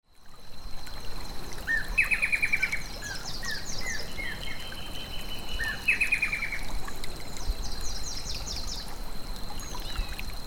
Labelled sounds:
Blackish Antbird (Cercomacroides nigrescens)
- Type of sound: song
- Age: adult
- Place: Cóndor Mirador road, El Pangui, Zamora Chinchipe, Ecuador
- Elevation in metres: 1500
- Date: 2019-08-09 07:00